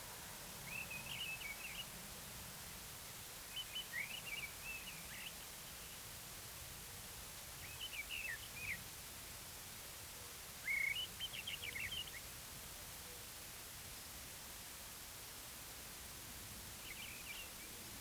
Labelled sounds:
Mistle Thrush (Turdus viscivorus)
- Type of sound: song